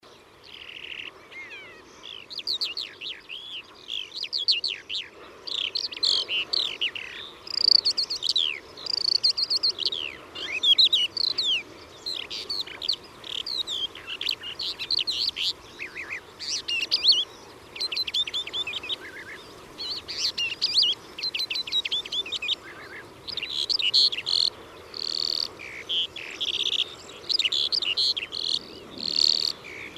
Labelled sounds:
Calandra Lark (Melanocorypha calandra)
- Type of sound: song
- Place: Anoia (near Pujalt), Catalunya, Spain
- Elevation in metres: 700
- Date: 2023-06-22 08:30
- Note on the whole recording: Windy day. Bird in flight over a cereal crop surrounded by windmills. Song ends with four raspy calls uttered during the vertical descent (3:44)